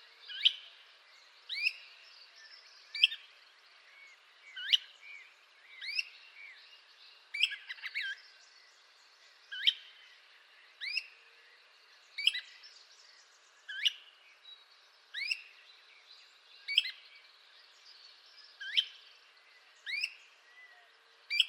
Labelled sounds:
Nutting's Flycatcher (Myiarchus nuttingi)
- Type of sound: dawn song